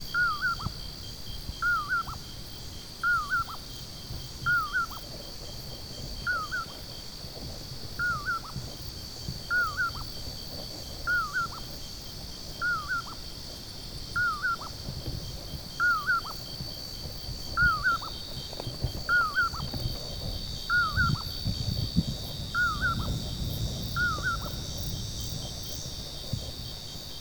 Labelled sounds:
Common Poorwill (Phalaenoptilus nuttallii)
- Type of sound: call, song
- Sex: male
- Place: Cache, Comanche County, Oklahoma, United States
- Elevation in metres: 500
- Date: 2023-08-05 21:30